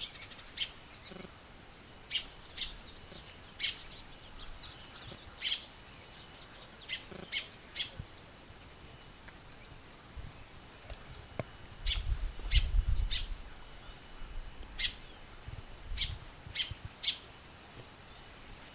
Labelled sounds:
Flame-rumped Tanager (Ramphocelus flammigerus)